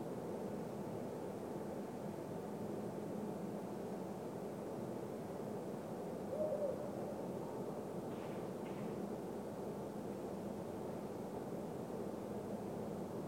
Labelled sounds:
Himalayan Owl (Strix nivicolum)
- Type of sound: song